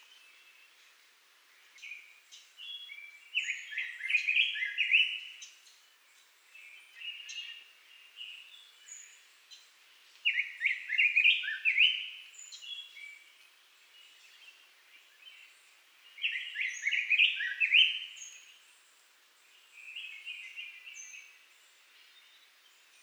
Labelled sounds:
Yellow Grosbeak (Pheucticus chrysopeplus)
- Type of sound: song